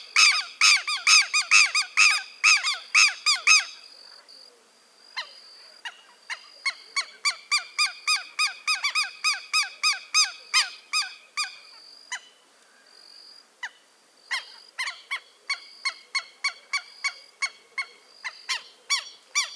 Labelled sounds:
Southern Lapwing (Vanellus chilensis)
- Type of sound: call